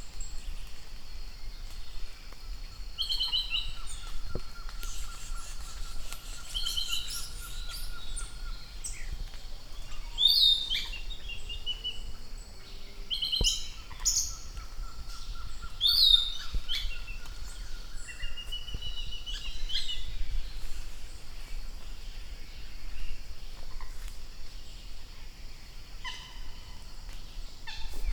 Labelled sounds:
Piratic Flycatcher (Legatus leucophaius)
- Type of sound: song